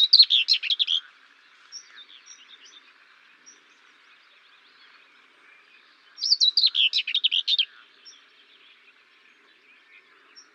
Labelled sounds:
Common Whitethroat (Curruca communis)
- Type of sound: song